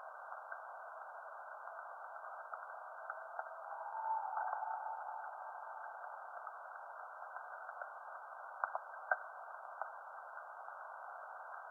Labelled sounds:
Tawny Owl (Strix aluco)
- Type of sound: song